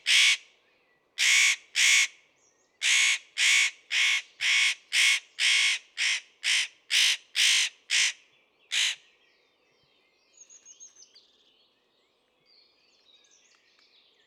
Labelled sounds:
Spotted Nutcracker (Nucifraga caryocatactes)